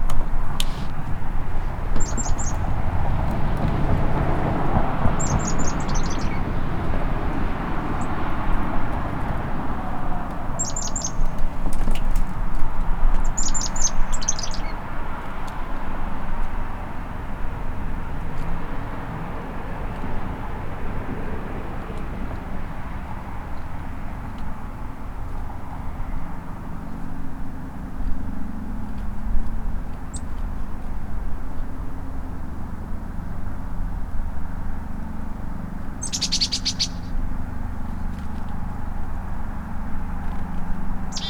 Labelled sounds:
Black-capped Chickadee (Poecile atricapillus)